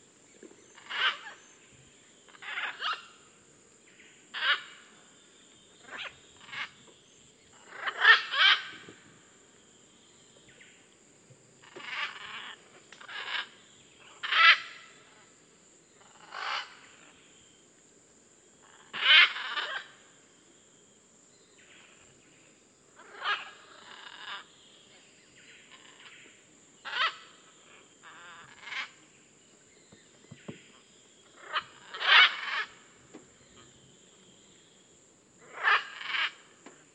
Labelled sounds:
Blue-and-yellow Macaw (Ara ararauna)
- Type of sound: call
- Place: R’o Yanayacu area near Muyuna lodge, Loreto, Peru
- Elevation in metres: 90
- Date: 2015-05-27 12:30